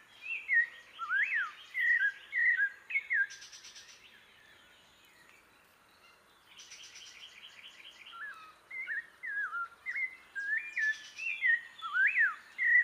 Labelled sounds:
Clay-colored Thrush (Turdus grayi)
- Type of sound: song